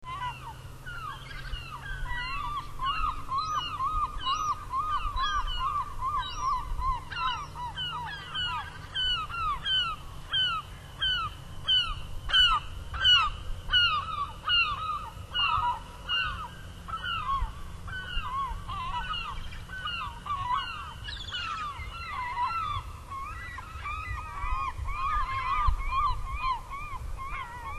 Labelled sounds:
Glaucous-winged Gull (Larus glaucescens)
- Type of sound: call
- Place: Rocky Point Bird Observatory, Vancouver Island, BC, Canada
- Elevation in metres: 0
- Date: 2010-08-23 06:40